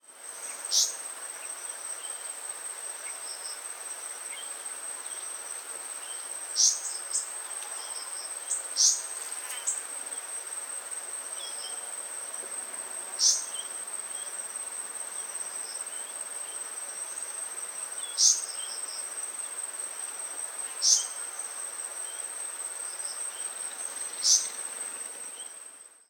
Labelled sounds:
Scarlet-breasted Flowerpecker (Prionochilus thoracicus)
- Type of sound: call
- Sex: male
- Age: adult
- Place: Gunung Kijang, Bintan Regency, Riau Islands, Indonesia
- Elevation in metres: 30
- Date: 2024-04-06 17:30